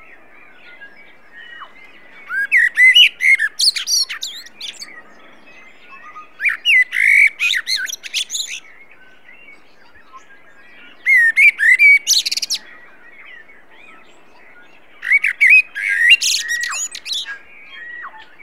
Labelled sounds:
Common Blackbird (Turdus merula)
- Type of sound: song